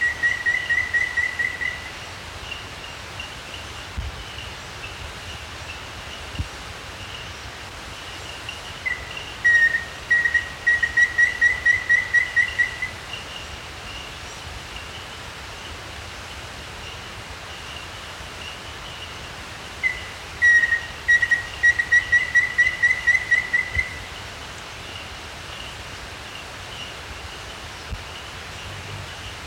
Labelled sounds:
Chestnut-naped Antpitta (Grallaria nuchalis)
- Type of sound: song